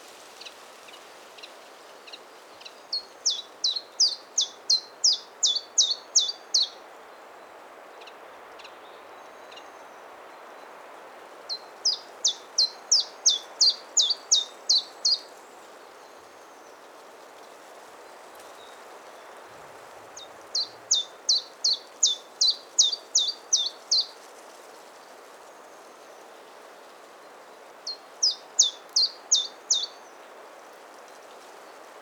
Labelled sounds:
Common Chiffchaff (Phylloscopus collybita)
- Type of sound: song